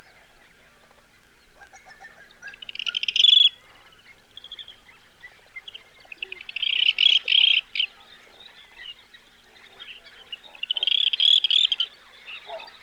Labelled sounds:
Lesser Sand Plover (Charadrius mongolus)
- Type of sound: alarm call, call
- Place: Barr al Hikman, Oman
- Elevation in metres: 0
- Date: 2018-11-14 05:20